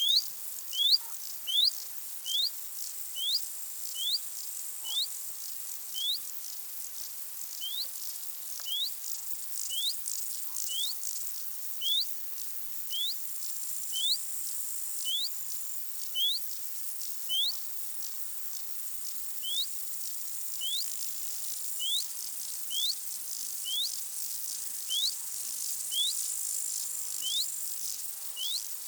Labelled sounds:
Common Chiffchaff (Phylloscopus collybita)
- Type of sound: call
- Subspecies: collybita
- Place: Saint-Pierre-la-Bourlhonne, Puy-de-Dôme, Auvergne-Rhône-Alpes, France
- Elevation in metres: 1400
- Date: 2019-08-08 13:00
- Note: Bird calling from low trees in a summer pasture. Background noises: bugs, bugs, bugs Distance: >3m Equipment: Tascam DR-100mkIII + Sennheiser ME66/K6 + Rycote Super Softie Edits: -6dB high-pass filter at 2500Hz